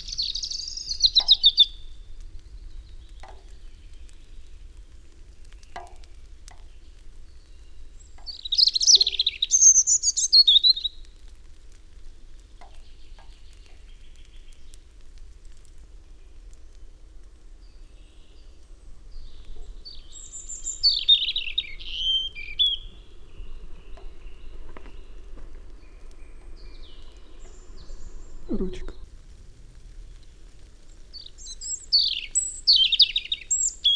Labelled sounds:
European Robin (Erithacus rubecula)
- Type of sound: song